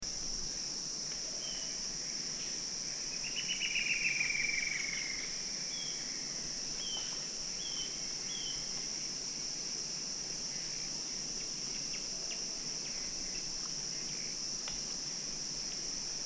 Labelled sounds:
Todd's Antwren (Herpsilochmus stictocephalus)
- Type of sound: song
- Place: Saracá Taquera National Forest, State of Pará, Brazil
- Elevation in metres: 170
- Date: 2020-10-24 06:30